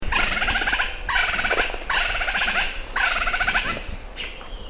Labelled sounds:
Guayaquil Woodpecker (Campephilus gayaquilensis)
- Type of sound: call
- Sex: female
- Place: Pichincha, Ecuador
- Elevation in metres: 170
- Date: 2014-07-02 09:30